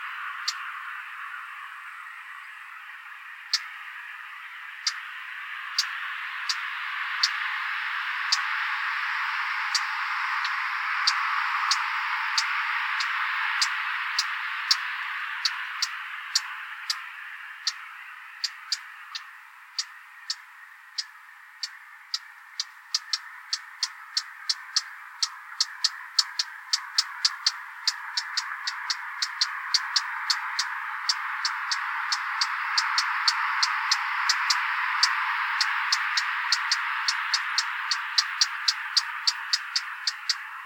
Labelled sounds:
Eurasian Blackcap (Sylvia atricapilla)
- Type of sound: alarm call
- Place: Bobingen / Schwettinger -in Bayern, Germany
- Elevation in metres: 516
- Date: 2019-09-22